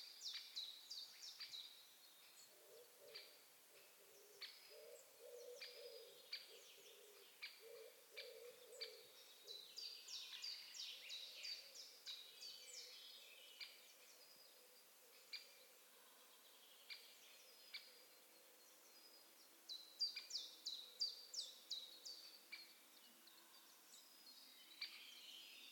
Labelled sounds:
Great Spotted Woodpecker (Dendrocopos major)
- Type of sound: call